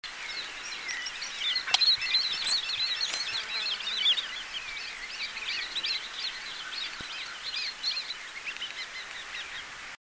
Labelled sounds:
Biscutate Swift (Streptoprocne biscutata)
- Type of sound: flight call
- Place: Chapada Diamantina. Lençóis/Capão trail, Brazil
- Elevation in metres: 1000
- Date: 2001-11-24 07:41
- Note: very high up